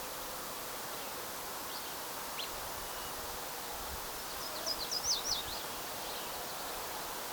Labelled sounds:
Audubon's Warbler (Setophaga auduboni)
- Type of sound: song
- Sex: female
- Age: juvenile
- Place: Fire Brand Pass trail, GNP, Glacier County, Montana, United States
- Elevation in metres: 1600
- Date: 2017-07-09 13:29